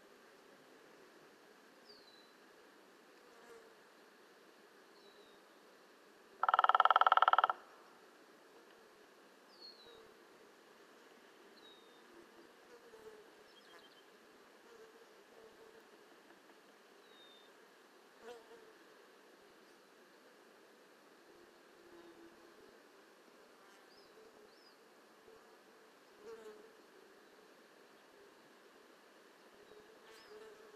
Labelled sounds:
Nuttall's Woodpecker (Dryobates nuttallii)